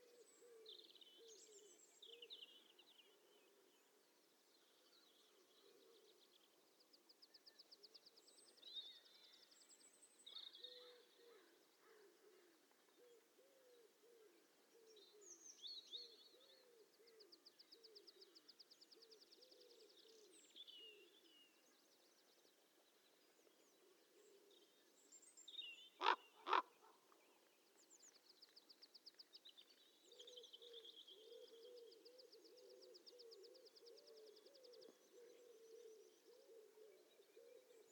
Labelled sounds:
Northern Raven (Corvus corax)
- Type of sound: call